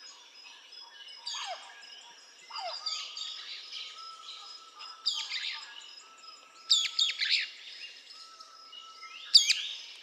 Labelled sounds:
Social Flycatcher (Myiozetetes similis)